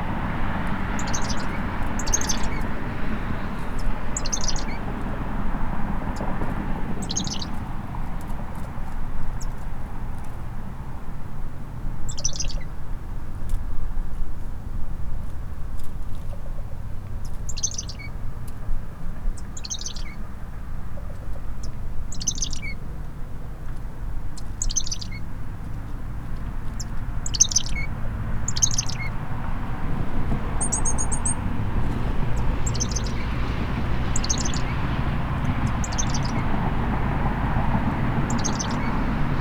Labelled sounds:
Black-capped Chickadee (Poecile atricapillus)